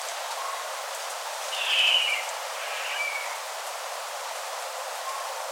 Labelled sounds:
Water Rail (Rallus aquaticus)
- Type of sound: flight call, nocturnal flight call
- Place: tuin Guus, Laplacestraat Amsterdam, Netherlands
- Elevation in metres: 0
- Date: 2020-06-22 01:38